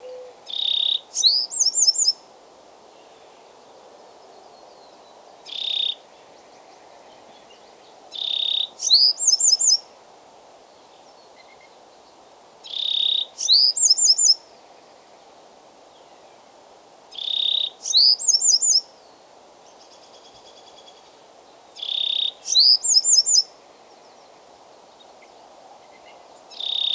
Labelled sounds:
Bewick's Wren (Thryomanes bewickii)
- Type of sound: song
- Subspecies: mexicanus
- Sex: male
- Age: adult
- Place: Finisterra, Pima County, Arizona, United States
- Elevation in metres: 950
- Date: 2024-02-13 07:45
- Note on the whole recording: Trimmed and normalized. Short version of song that seems typical of AZ birds. Song change at time 0:50. Hummingbird flyby at 1:00